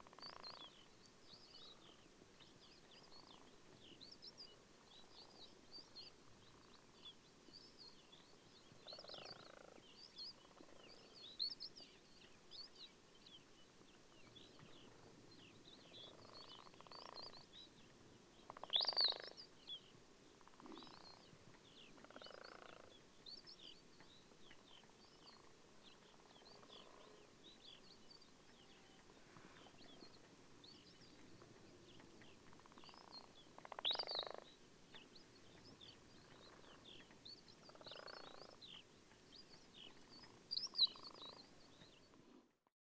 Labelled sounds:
Rufous-naped Lark (Mirafra africana)
- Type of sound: song